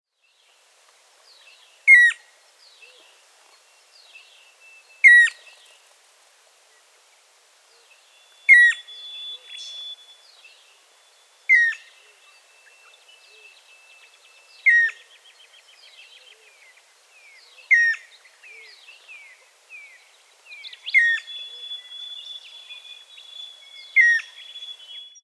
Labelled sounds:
Red-backed Kingfisher (Todiramphus pyrrhopygius)
- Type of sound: song
- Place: Stud Creek, Sturt National Park, New South Wales, Australia
- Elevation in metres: 120
- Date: 2020-08-26 07:30